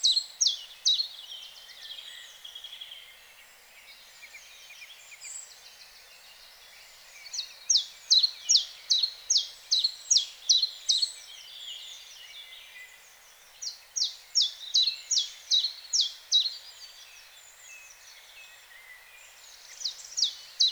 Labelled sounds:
Common Chiffchaff (Phylloscopus collybita)
- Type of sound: song